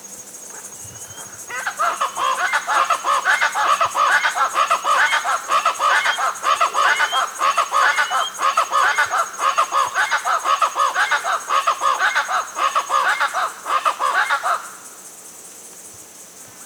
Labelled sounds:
Speckled Chachalaca (Ortalis guttata)
- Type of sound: song
- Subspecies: remota
- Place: Olímpia, São Paulo, Brazil
- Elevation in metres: 550
- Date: 2023-12-29 16:30